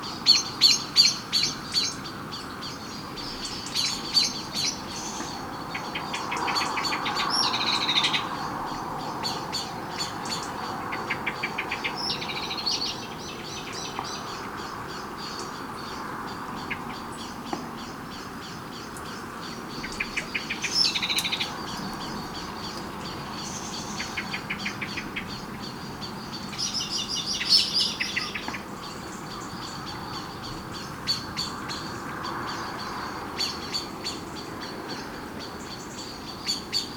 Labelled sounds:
Common Blackbird (Turdus merula)
- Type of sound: alarm call
- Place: Santiago (near Tavira), Tavira, Faro, Portugal
- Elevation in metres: 10
- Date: 2019-02-07 18:17